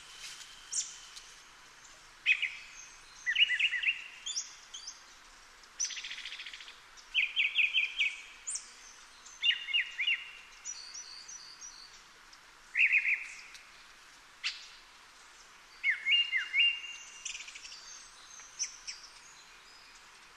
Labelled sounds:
Black Thrush (Turdus infuscatus)
- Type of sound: song